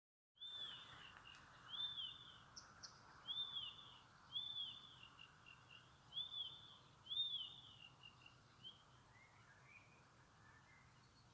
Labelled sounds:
Blyth's Reed Warbler (Acrocephalus dumetorum)
- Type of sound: song
- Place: Brottby trafikplats, Vallentuna Municipality, Stockholms län, Sweden
- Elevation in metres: 10
- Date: 2020-06-22 05:30